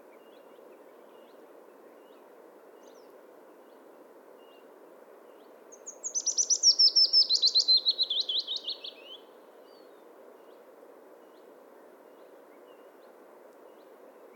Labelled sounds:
Willow Warbler (Phylloscopus trochilus)
- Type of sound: song